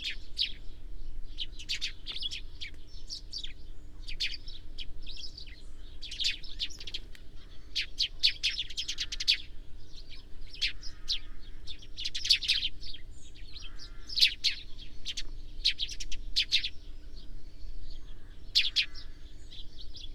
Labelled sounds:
Eurasian Tree Sparrow (Passer montanus)
- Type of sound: call